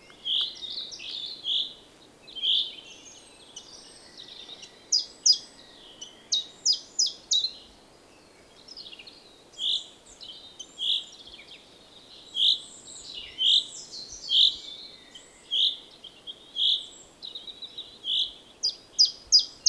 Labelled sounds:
Common Chiffchaff (Phylloscopus collybita)
- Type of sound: song